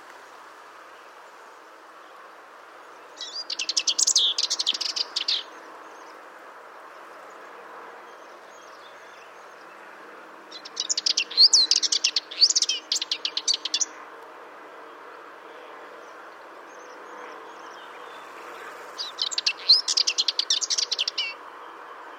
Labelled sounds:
Eastern Subalpine Warbler (Curruca cantillans)
- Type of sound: song